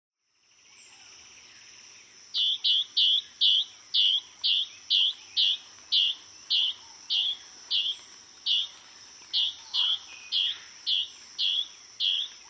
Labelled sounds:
Rose-breasted Chat (Granatellus pelzelni)
- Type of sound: call
- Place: Matraca trail, Inirida, Guainia, Colombia
- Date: 2021-11-21 07:30